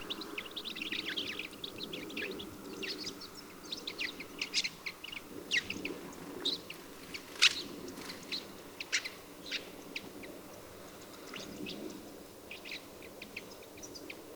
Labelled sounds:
European Goldfinch (Carduelis carduelis)
- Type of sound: flight call
- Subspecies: carduelis
- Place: Hohenroda, Sachsen, Germany
- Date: 2017-01-25